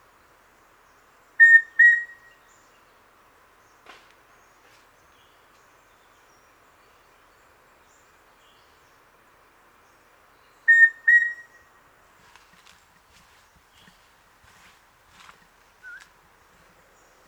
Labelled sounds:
Rufous-breasted Antthrush (Formicarius rufipectus)
- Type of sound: song